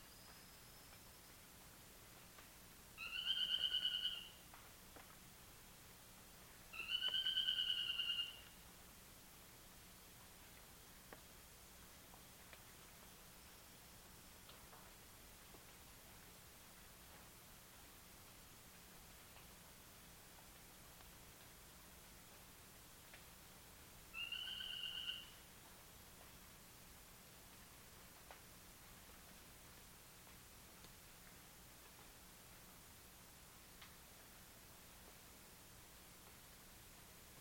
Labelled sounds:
Narino Tapaculo (Scytalopus vicinior)
- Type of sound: song